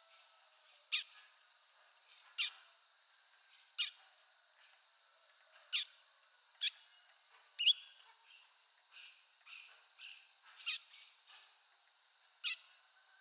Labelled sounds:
White-throated Towhee (Melozone albicollis)